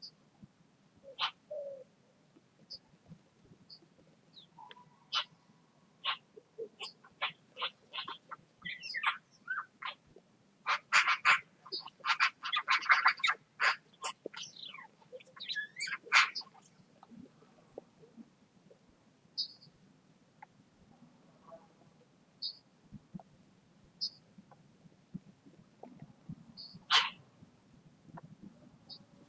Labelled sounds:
Eurasian Magpie (Pica pica)
- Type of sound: song